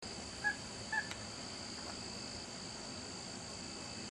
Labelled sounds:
Great Grebe (Podiceps major)
- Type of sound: call
- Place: Minas, Uruguay
- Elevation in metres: 00
- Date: 2007-04-01 10:40